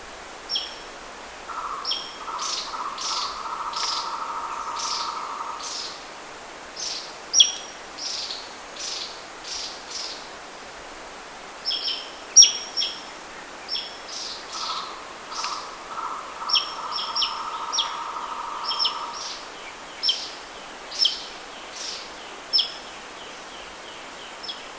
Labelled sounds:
Javan Tesia (Tesia superciliaris)
- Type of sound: alarm call, call
- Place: Gunung Gede National Park, Java, Indonesia
- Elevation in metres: 1800
- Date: 2014-09-30 10:00